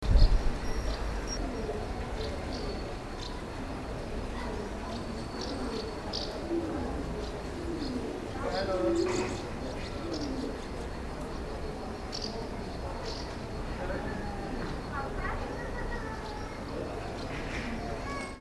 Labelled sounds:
Common House Martin (Delichon urbicum)
- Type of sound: call
- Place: Arles, France
- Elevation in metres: 25
- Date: 2001-06-23 15:00
- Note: flight calls around nest site at Arena